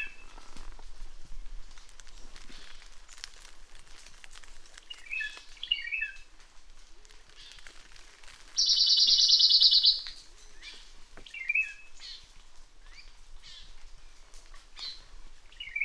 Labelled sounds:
Mangrove Vireo (Vireo pallens)
- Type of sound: song